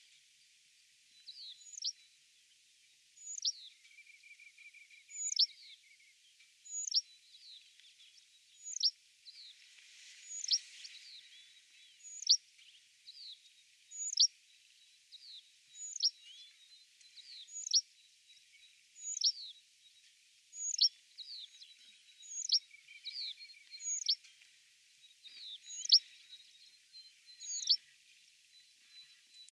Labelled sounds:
Yellow-breasted Pipit (Anthus chloris)
- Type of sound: display flight